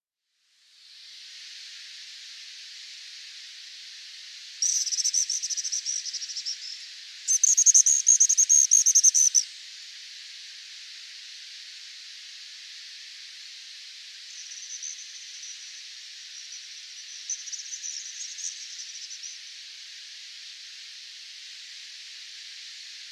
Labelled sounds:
Andean Swift (Aeronautes andecolus)
- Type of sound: call
- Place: Santa Eulalia Valley, Lima, Peru
- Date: 2008-08-09 14:30
- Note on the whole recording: ID certainty 100%. (Archiv. tape 539 side A track 113 seq. A)